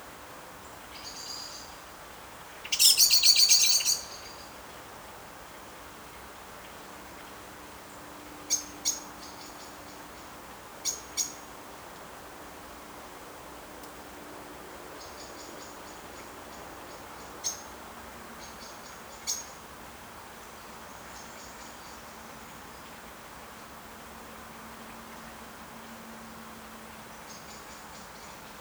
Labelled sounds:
Common Blackbird (Turdus merula)
- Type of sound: call
- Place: Aichtal, Stuttgart, Baden-Württemberg, Germany
- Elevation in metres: 380
- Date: 2023-11-06 06:30